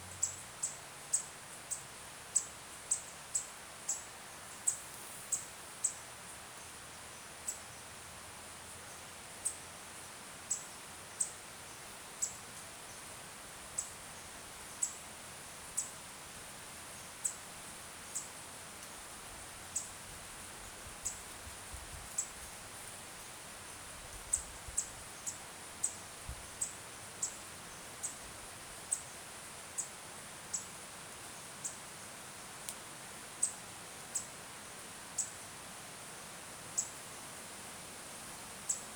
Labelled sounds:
Blackburnian Warbler (Setophaga fusca)
- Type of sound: song